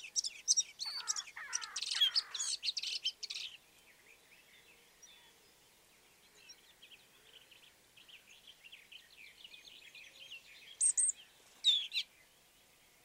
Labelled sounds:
Red-backed Shrike (Lanius collurio)